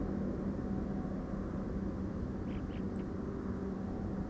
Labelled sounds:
Ring Ouzel (Turdus torquatus)
- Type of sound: nocturnal flight call
- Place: Saint-Junien, Haute-Vienne, Nouvelle-Aquitaine, France
- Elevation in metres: 220
- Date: 2021-10-13 05:43